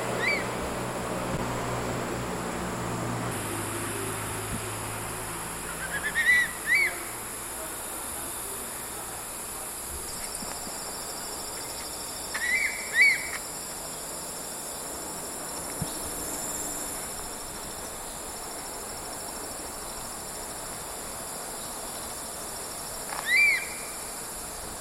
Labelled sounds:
Crested Serpent Eagle (Spilornis cheela)
- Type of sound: call